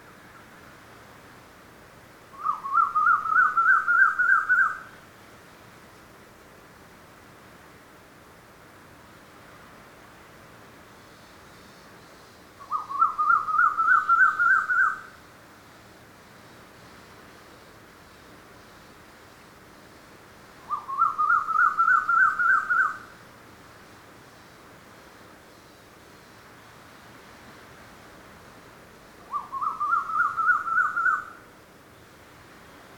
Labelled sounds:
Asian Koel (Eudynamys scolopaceus)
- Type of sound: call